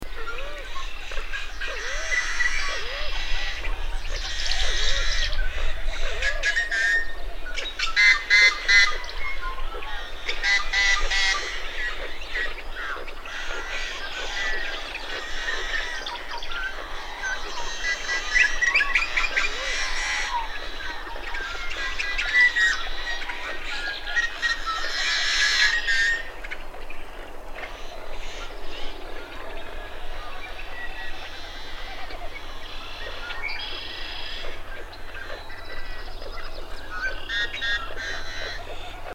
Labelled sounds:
Yellow-headed Blackbird (Xanthocephalus xanthocephalus)
- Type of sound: song
- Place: 3 km south of Fishing Lake, SK, Canada
- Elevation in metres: 3
- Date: 2013-05-16 08:00